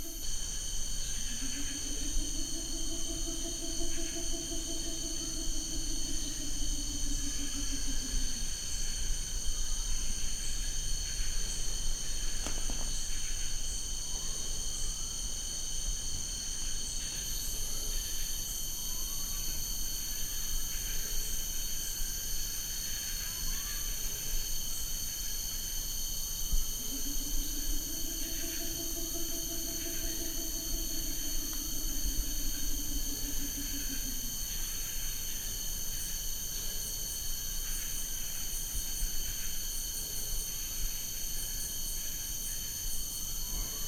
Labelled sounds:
Seram Boobook (Ninox squamipila)
- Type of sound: song
- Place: Masihulan, Seram, Mauku, Indonesia
- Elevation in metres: 20
- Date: 2013-02-14 01:30
- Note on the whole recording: Typically sang for one cycle every hour or so. In this case sang several cycles for over one minute